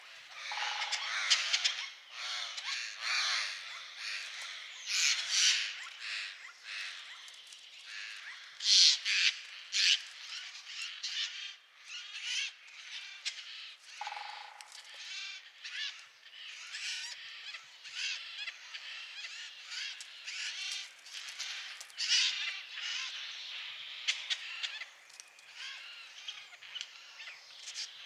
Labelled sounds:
Eurasian Jay (Garrulus glandarius)
- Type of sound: different interaction calls
- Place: Chassey, Côte-d'Or, Bourgogne-Franche-Comté, France
- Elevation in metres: 340
- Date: 2023-03-22 09:00
- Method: in the hand